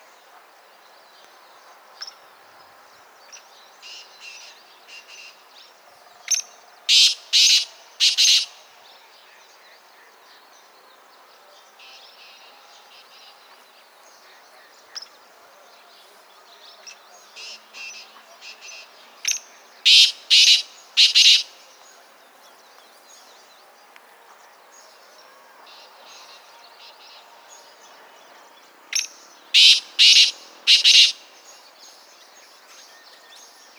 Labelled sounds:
Black Francolin (Francolinus francolinus)
- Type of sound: song
- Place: Nainital (near Bhowali Range), Kumaon Division, Uttarakhand, India
- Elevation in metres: 1300
- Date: 2023-02-18 08:30
- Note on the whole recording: Two birds calling, one in distance. In dense grasses and weeds